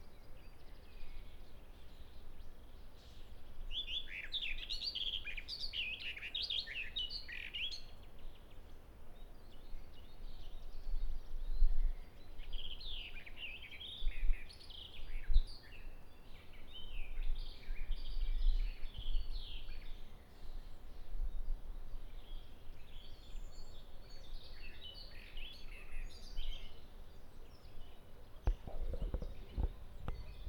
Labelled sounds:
Barred Warbler (Curruca nisoria)
- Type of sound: song